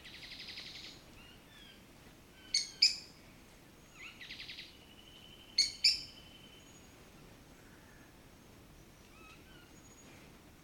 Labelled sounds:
White-bellied Tody-Tyrant (Hemitriccus griseipectus)
- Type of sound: song